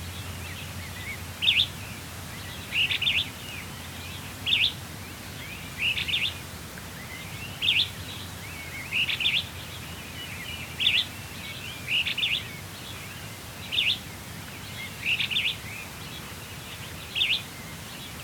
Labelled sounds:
White-crested Elaenia (Elaenia albiceps)
- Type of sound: dawn song